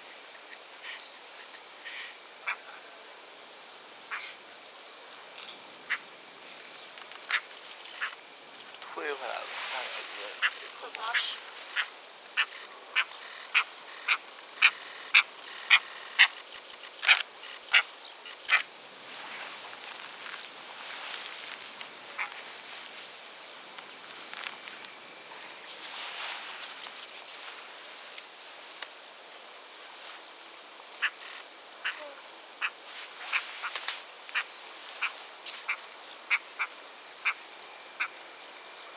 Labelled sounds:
Caspian Tern (Hydroprogne caspia)
- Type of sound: call